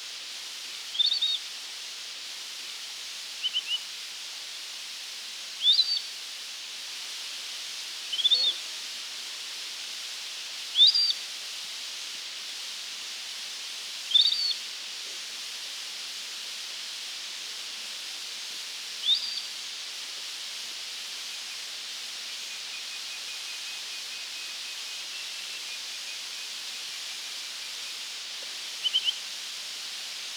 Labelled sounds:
Piratic Flycatcher (Legatus leucophaius)
- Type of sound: call, song
- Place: Rio Araguaia, Parque Estadual do Cantão, Pium, Tocantins, Brazil
- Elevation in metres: 170
- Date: 2000-01-21 16:16